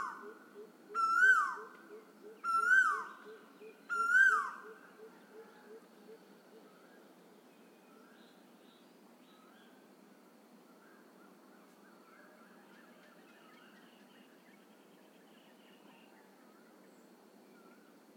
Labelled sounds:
Asian Koel (Eudynamys scolopaceus)
- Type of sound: song